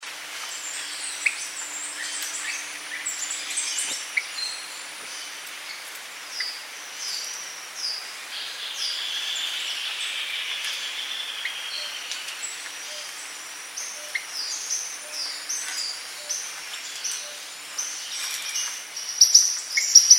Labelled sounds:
Riverside Tyrant (Knipolegus orenocensis)
- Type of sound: call, song
- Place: Careiro, Amazonas, Brazil
- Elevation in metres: 10
- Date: 2015-09-16 11:00